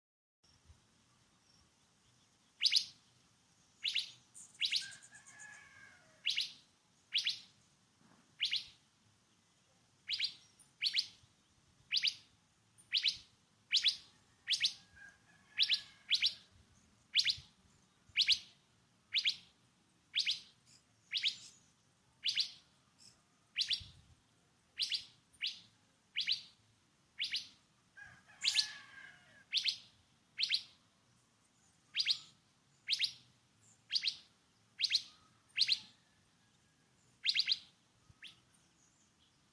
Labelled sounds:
Curve-billed Thrasher (Toxostoma curvirostre)
- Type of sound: call, dawn song
- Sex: male
- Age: adult
- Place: Atécuaro Morelia, Michoacán, Mexico
- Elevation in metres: 2200
- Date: 2020-09-14 11:14